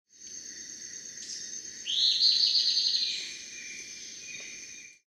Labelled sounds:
Yellow-crowned Elaenia (Myiopagis flavivertex)
- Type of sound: call
- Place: Chocopot, Paramaribo outskirts, Suriname
- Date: 2014-03-08 07:15